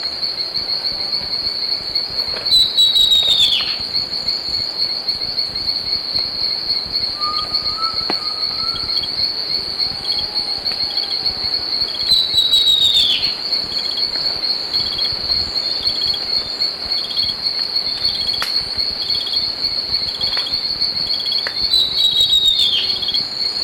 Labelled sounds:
Southern Chestnut-tailed Antbird (Sciaphylax hemimelaena)
- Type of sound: song
- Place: Buena Vista, Santa Cruz 200 -, Bolivia
- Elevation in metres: 300
- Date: 1994-12-28 07:30